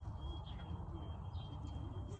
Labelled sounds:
White-throated Sparrow (Zonotrichia albicollis)
- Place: Colonie (near Cohoes), Albany County, New York, United States
- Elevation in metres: 108
- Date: 2020-04-23 05:30